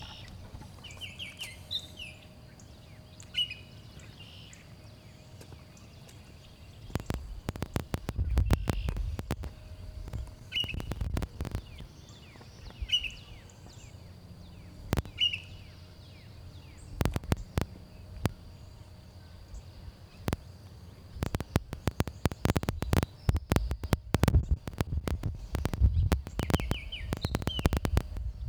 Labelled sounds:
Baltimore Oriole (Icterus galbula)
- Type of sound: call, song
- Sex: male
- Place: 1 (near Shreveport), Caddo Parish, Louisiana, United States
- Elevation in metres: 60
- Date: 2015-05-03 08:00
- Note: Migrant or breeder. Interesting two-noted calls heard just after 0:2 at 0:10 0:12 and 0:15 observed given by adult male. Faint "trumpet call" also just after 0:19 Twenty two secs of bad wind clipped at intervals throughout from the original recording. Song heard just after beginning, then near end was given by another male perched nearby. Several birds seen in this small pecan orchard surrounded by plowed fields. The calling bird was also observed dropping briefly to the ground and foraging in the plowed field to north, before returning to the orchard